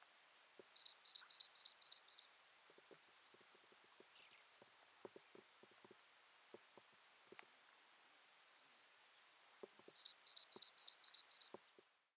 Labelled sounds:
Pallas's Reed Bunting (Emberiza pallasi)
- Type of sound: song